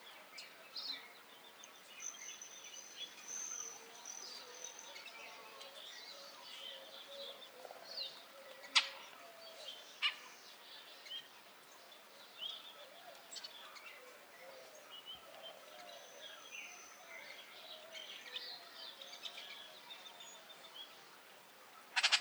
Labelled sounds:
Scott's Oriole (Icterus parisorum)